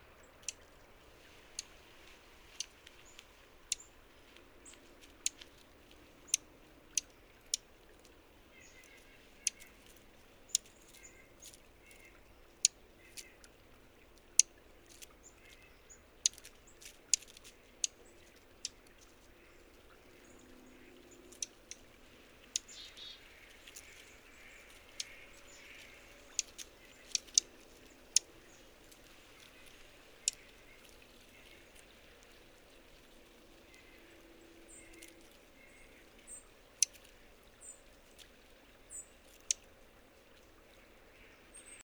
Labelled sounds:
Dark-eyed Junco (Junco hyemalis)
- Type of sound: call